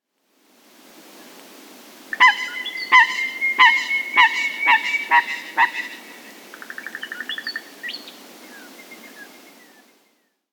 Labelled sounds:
Eurasian Coot (Fulica atra)
- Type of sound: song
- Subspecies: australis
- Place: Tibooburra, New South Wales, Australia
- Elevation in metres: 190
- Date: 2016-09-05 05:00